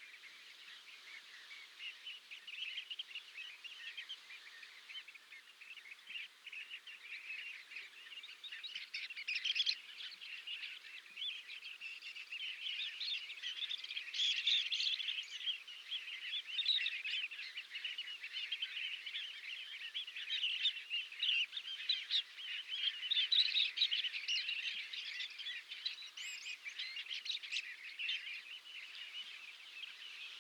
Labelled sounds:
Dunlin (Calidris alpina)
- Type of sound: call